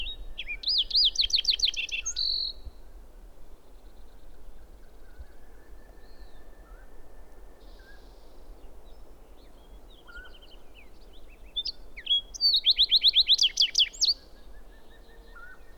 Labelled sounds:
Thick-billed Fox Sparrow (Passerella megarhyncha)
- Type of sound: song
- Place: Antelope Valley, Sierra County, California, United States
- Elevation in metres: 1620
- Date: 2010-06-15 07:10